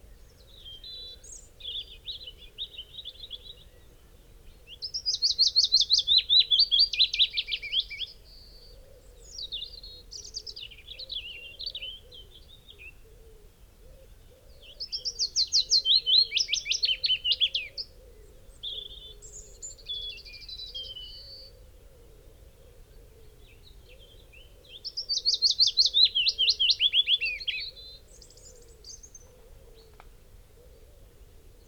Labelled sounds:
Willow Warbler (Phylloscopus trochilus)
- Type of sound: song